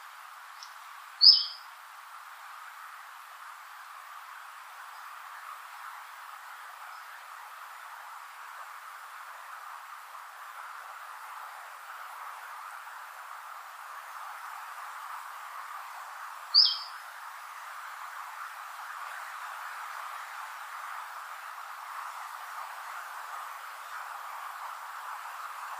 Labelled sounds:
Common Chiffchaff (Phylloscopus collybita)
- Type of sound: call